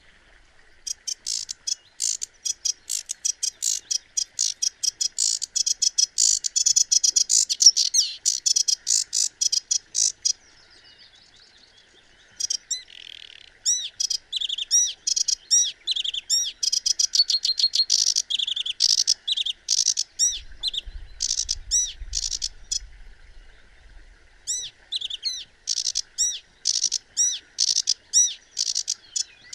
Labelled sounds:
Sedge Warbler (Acrocephalus schoenobaenus)
- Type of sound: song
- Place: Siikalahti, Finland
- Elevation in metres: 70
- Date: 2014-07-01 10:30